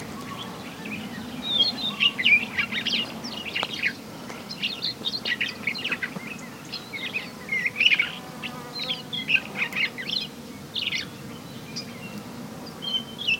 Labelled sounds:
Western Meadowlark (Sturnella neglecta)
- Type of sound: song
- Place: Los Padres National Forest, Santa Barbara, California, United States
- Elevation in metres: 1700
- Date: 2017-09-11 08:00